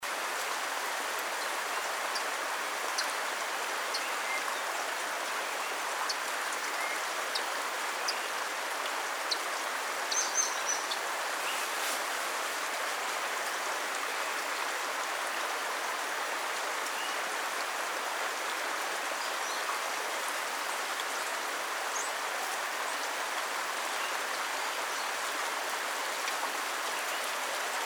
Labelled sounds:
Rusty-bellied Brushfinch (Atlapetes nationi)
- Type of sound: call
- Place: Oasis below San Pedro de Casta, Lima dept., Peru
- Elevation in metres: 2400
- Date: 2015-07-16 11:30
- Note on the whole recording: 'Chip' and 'seet' calls from one of a pair that were brought in with playback, perching about 2-4m up in eucalypt growth in agricultural area. The calling bird dropped to the ground to forage as I recorded